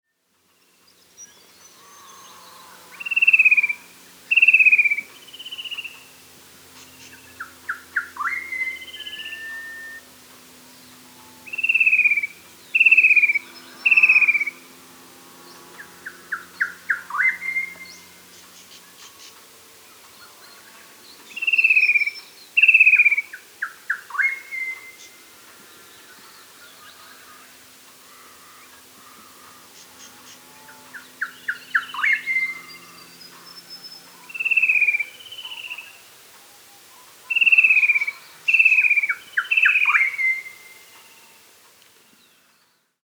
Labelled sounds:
Fan-tailed Cuckoo (Cacomantis flabelliformis)
- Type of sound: song
- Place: Waterhouse, Dorset Council, Tasmania, Australia
- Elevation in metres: 40
- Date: 2019-10-09 08:00